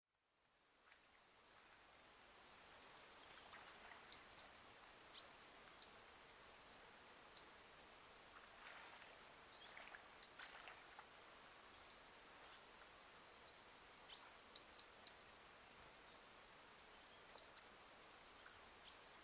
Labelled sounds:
European Robin (Erithacus rubecula)
- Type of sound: call
- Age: adult
- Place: Valle del Guadiato (near Villaviciosa de Córdoba), Córdoba, Andalucía, Spain
- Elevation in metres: 320
- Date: 2023-11-21
- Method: in the hand